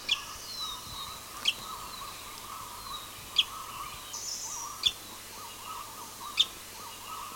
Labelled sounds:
Grey-crowned Warbler (Phylloscopus tephrocephalus)
- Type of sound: call
- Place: Doi Inthanon National Park, KM 37.5, Thailand
- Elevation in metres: 1700
- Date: 1986-01-26 08:40
- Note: One in tall grasses at edge of open forest along Mae Chaem Road